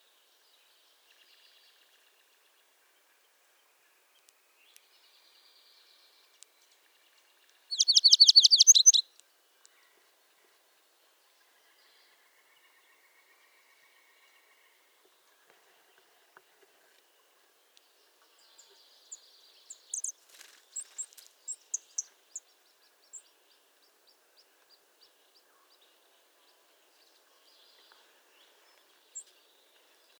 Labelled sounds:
Yellow-eyed Junco (Junco phaeonotus)
- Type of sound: song